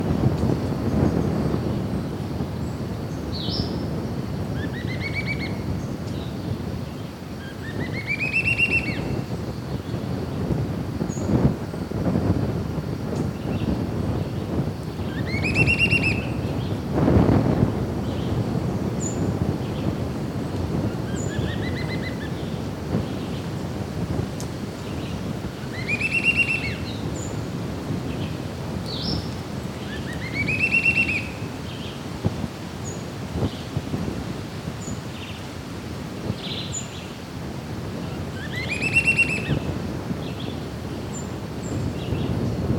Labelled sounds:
Sibilant Sirystes (Sirystes sibilator)
- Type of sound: song
- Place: Estancia Garay Cué, San Alfredo, Concepción, Paraguay
- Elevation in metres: 160
- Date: 2014-09-15 11:00